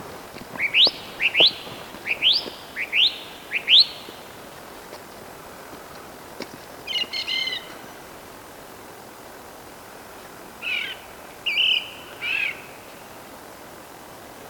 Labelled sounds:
Song Thrush (Turdus philomelos)
- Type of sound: song
- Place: Foret des Soignes, Watermael-Boitsfort, Bruxelles, Belgium
- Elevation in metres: 110
- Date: 2017-02-26 18:05